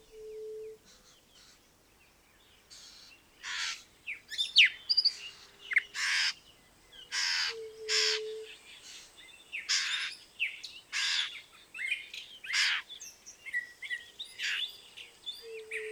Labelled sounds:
Long-billed Thrasher (Toxostoma longirostre)